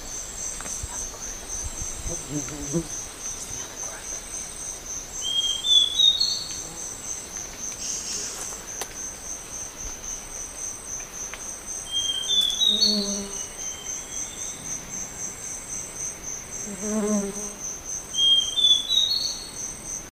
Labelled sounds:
Northern Chestnut-tailed Antbird (Sciaphylax castanea)
- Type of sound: song